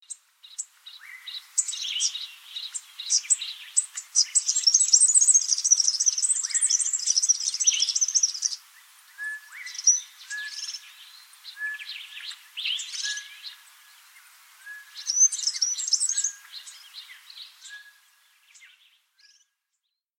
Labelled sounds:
Southern Double-collared Sunbird (Cinnyris chalybeus)
- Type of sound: song
- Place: Near Martindale, Eastern Cape, South Africa
- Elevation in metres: 240
- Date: 2017-06-03 07:52
- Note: Male singing from tree top in valley bush